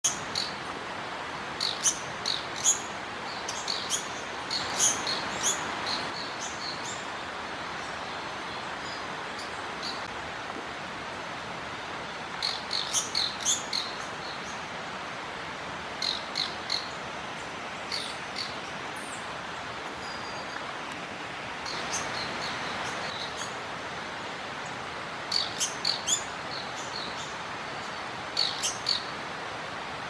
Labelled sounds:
Crested Ant Tanager (Habia cristata)
- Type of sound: song
- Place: Cali, Valle del Cauca, Colombia
- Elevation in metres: 1700
- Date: 2016-10-02 13:00
- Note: two birds (habia cristata) can be heard in the recording. One of them was seen and recorded in video